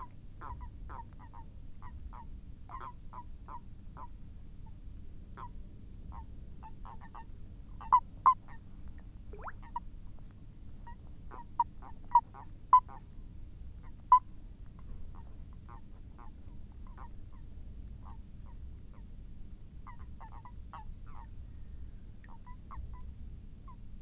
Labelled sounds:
Common Toad (Bufo bufo)
- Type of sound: advertisement call